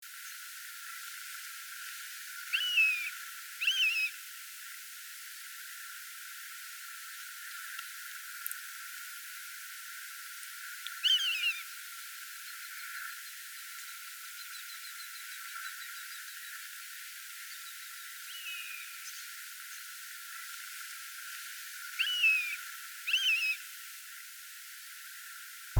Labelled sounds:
Common Buzzard (Buteo buteo)
- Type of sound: flight call
- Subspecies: vulpinus
- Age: juvenile
- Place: Novokhopyorsky District, Voronezhskaya oblast, Russian Federation
- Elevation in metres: 80
- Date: 2014-08-26 06:30